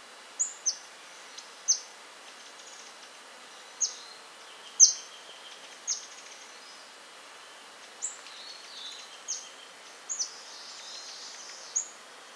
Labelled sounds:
Yellow-bellied Fantail (Chelidorhynx hypoxanthus)